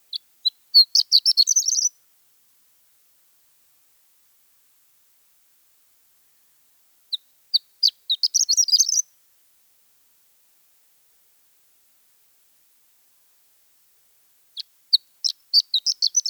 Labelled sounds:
Horned Lark (Eremophila alpestris)
- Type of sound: song